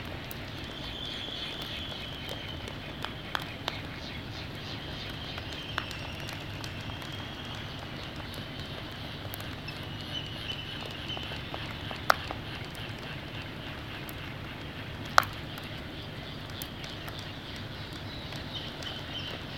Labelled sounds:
Laysan Albatross (Phoebastria immutabilis)